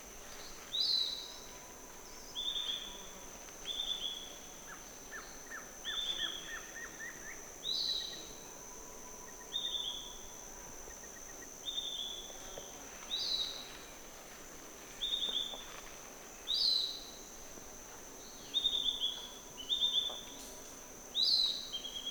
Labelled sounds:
Black-crested Antshrike (Sakesphorus canadensis)
- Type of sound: song
- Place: Finca La Fortuna, Vereda Caribabare, Tame, Arauca, Colombia
- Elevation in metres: 295
- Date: 2015-03-30 07:55
- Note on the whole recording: ID accurancy: 75%. Habitat: Second growth forest. Distance to mic: 60 m. Tascam DR-100MKII, Sennheiser ME66. Reference: 150330_2225B